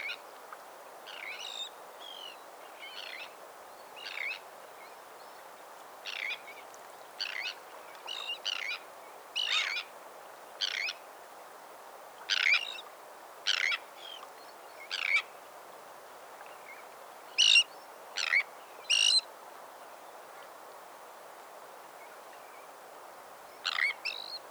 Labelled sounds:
Sandwich Tern (Thalasseus sandvicensis)
- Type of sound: flight call